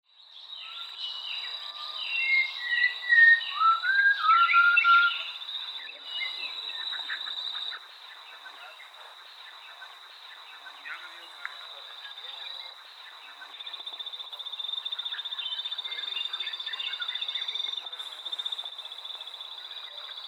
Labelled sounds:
Blue-shouldered Robin-Chat (Cossypha cyanocampter)
- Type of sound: song
- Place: Buhoma, Bwindi Impenetrable Forest, Uganda
- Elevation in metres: 1500
- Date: 2015-03-01 07:24
- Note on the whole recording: Same individual as in XC244442, moving through dense undergrowth. Habitat: garden, secondary evergreen forest